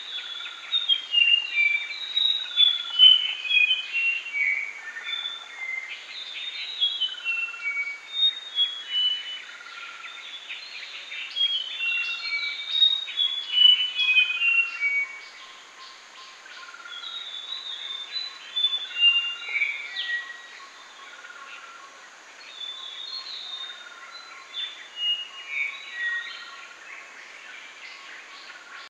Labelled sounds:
Brown-throated Wattle-eye (Platysteira cyanea)
- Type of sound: song